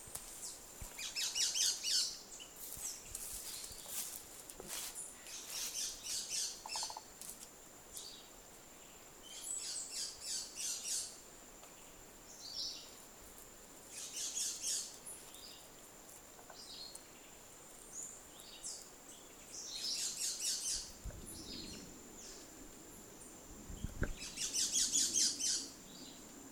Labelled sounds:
Carmiol's Tanager (Chlorothraupis carmioli)
- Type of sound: call
- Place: TCU Research Station, Costa Rica
- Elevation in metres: 850
- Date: 2011-05-24 11:30
- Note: Mixed flock, primary forest